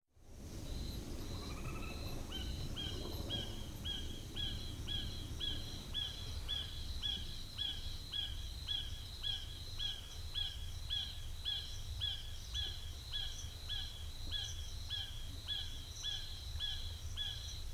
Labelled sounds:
Three-banded Courser (Rhinoptilus cinctus)
- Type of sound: call, song
- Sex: male
- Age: adult
- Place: Mfuwe Lodge, South Luangwa National Park, Zambia
- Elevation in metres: 550
- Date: 2022-05-18 01:50
- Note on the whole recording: A number of males vocalizing near Mfuwe Lodge. Minimal editing done using high pass filter and slight normalization